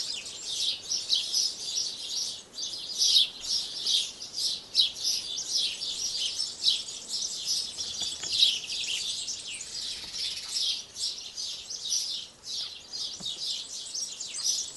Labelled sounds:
House Sparrow (Passer domesticus)